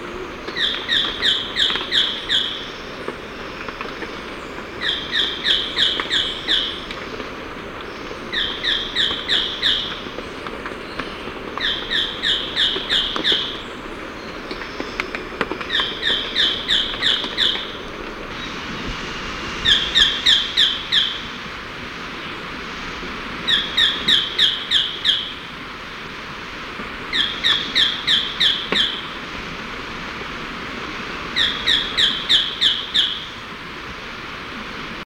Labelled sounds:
Western Woodhaunter (Automolus virgatus)
- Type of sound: song